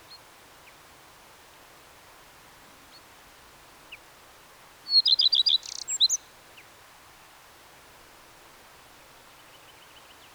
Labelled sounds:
Common Redstart (Phoenicurus phoenicurus)
- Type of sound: song